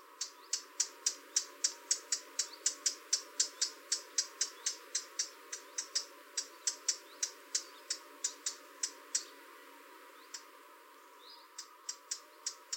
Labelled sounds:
Eurasian Blackcap (Sylvia atricapilla)